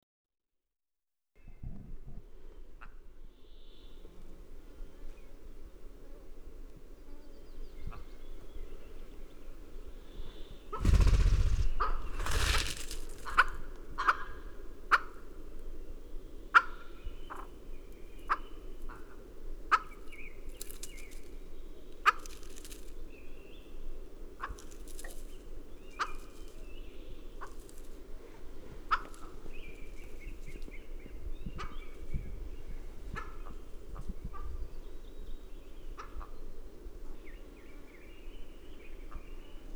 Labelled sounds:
Willow Ptarmigan (Lagopus lagopus)
- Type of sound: call, song
- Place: Inari, Pohjois-Lappi, Lapland, Finland
- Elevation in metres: 200
- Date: 2004-06-28